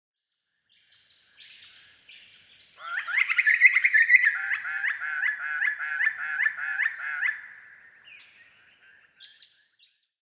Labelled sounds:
Grey Butcherbird (Cracticus torquatus)
- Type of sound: call
- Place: Bellbrook, New South Wales, Australia
- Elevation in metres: 110
- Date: 2013-07-17 09:30